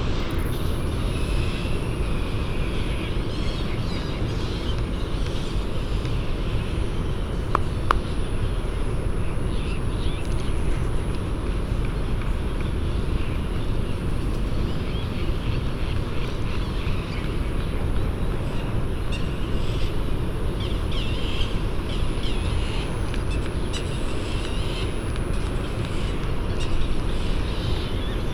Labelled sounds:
Bonin Petrel (Pterodroma hypoleuca)